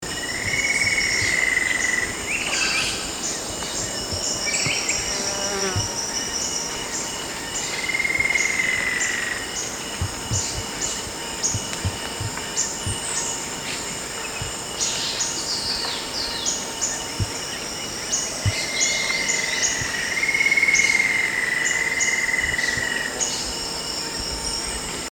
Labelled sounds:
Spot-backed Antwren (Herpsilochmus dorsimaculatus)
- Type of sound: song
- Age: adult
- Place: São Gabriel da Cachoeira, State of Amazonas, Brazil
- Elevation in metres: 70
- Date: 2019-11-04 07:00